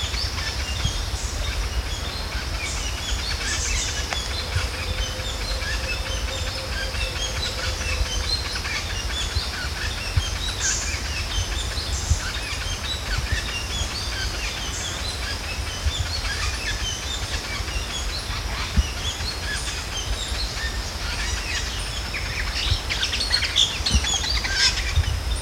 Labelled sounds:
Spangled Drongo (Dicrurus bracteatus)
- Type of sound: song